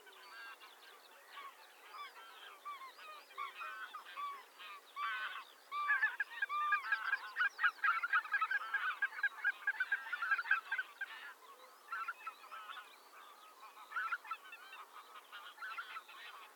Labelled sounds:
Greater White-fronted Goose (Anser albifrons)
- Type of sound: call
- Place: Kvismaren, Närke, Sweden
- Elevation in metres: 20
- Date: 2020-04-18 05:56
- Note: Calls from a group of geese on a field together with other goose species, mainly Anser anser